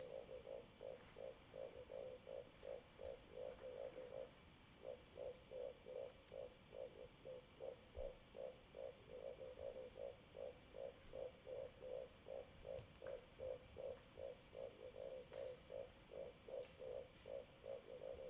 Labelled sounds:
Australian Boobook (Ninox boobook)
- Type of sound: song
- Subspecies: cinnamomina
- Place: Babar, inland from Tepa, Maluku, Indonesia
- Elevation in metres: 50
- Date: 2009-08-17 20:30